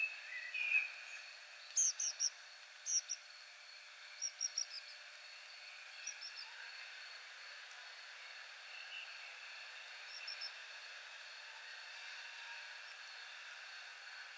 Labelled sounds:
Tree Pipit (Anthus trivialis)
- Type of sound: flight call, nocturnal flight call
- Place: Aljarafe (near Sanlúcar la Mayor), Sevilla, Andalucía, Spain
- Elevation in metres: 140
- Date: 2023-04-22 06:20